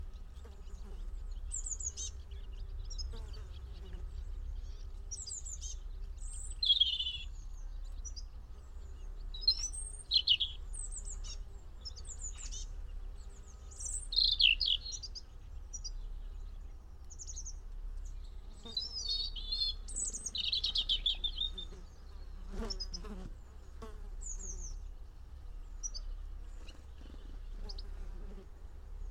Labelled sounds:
European Robin (Erithacus rubecula)
- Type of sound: song
- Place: Ballymoney, Wexford, County Wexford, Ireland
- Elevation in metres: 40
- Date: 2022-08-25 09:00